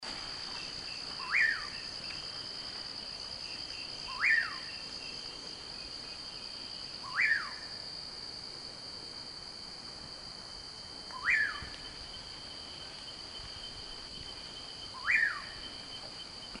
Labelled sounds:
Pauraque (Nyctidromus albicollis)
- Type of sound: song
- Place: Reserva Natural La Planada, Ricaurte, Narino, Colombia
- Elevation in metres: 1750
- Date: 2013-01-23 22:30
- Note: A 10 metros de la carretera de llegada a la Reserva Natural La Planada, en zona abierta, observada en árbol en medio de potrero